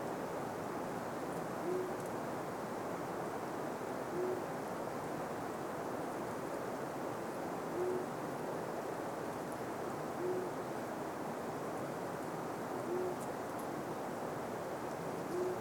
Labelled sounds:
Long-eared Owl (Asio otus)
- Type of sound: song